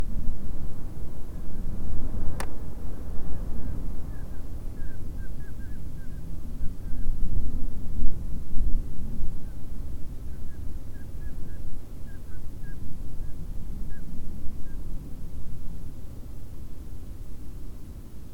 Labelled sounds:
Common Scoter (Melanitta nigra)
- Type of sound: nocturnal flight call
- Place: Great Britain (near Skelmanthorpe), West Yorkshire, England, United Kingdom
- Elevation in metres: 160
- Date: 2021-03-21 21:58